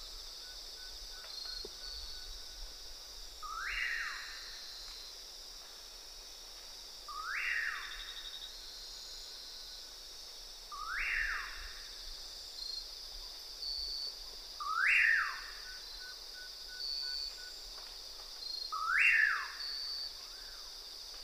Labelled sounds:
Pauraque (Nyctidromus albicollis)